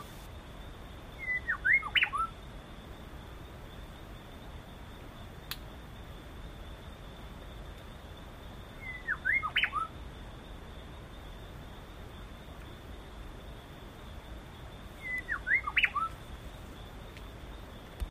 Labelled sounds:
Whiskered Wren (Pheugopedius mystacalis)
- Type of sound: song
- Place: SFF Otun-Quimbaya, Risaralda, Colombia
- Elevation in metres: 1900
- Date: 2016-12-03 14:00